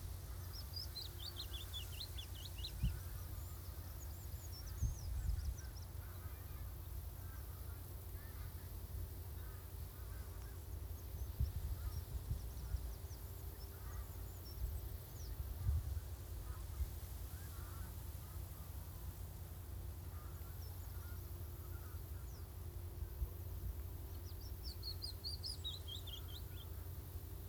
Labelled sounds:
Willow Warbler (Phylloscopus trochilus)
- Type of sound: song
- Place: Boston District (near Wyberton), Lincolnshire, England, United Kingdom
- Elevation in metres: 0
- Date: 2023-08-16 08:00